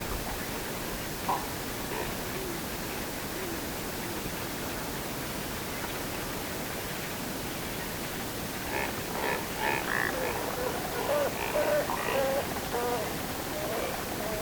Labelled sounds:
Neotropic Cormorant (Nannopterum brasilianum)
- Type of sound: call
- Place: Lake Patagonia, Santa Cruz County, Arizona, United States
- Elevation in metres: 1200
- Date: 2018-03-01 18:19